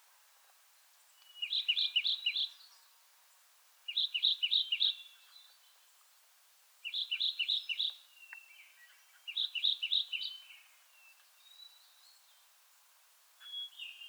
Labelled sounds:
Olive Warbler (Peucedramus taeniatus)
- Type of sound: dawn song